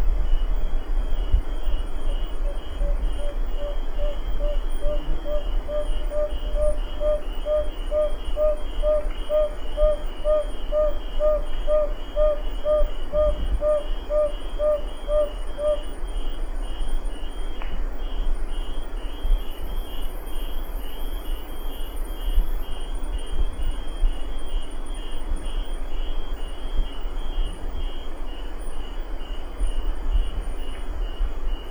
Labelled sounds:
Tawny-bellied Screech Owl (Megascops watsonii)
- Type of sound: song